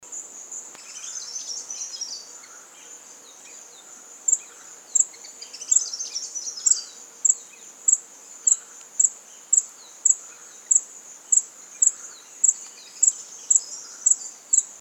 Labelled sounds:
Little Yellow Flycatcher (Erythrocercus holochlorus)
- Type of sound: song
- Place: Arabuko-Sokoke Forest, Kenya
- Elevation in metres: 60
- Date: 2018-12-03 06:48